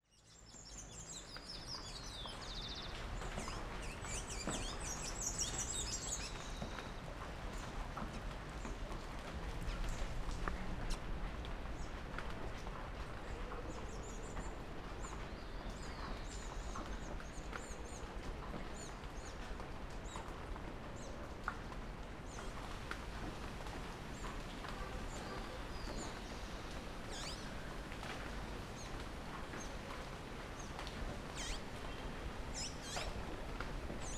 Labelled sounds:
Blue-grey Tanager (Thraupis episcopus)
- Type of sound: song
- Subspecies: quaesita
- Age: adult
- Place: Hoya de Loja - Área Urbana (San Francisco), Ecuador
- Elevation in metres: 2100
- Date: 2021-04-15 17:30
- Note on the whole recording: A pair of birds singing at the top of an avocado tree